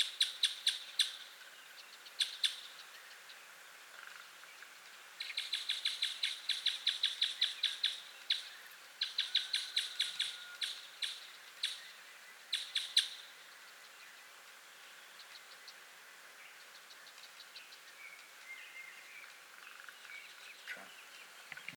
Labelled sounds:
Grey-headed Kingfisher (Halcyon leucocephala)
- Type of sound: call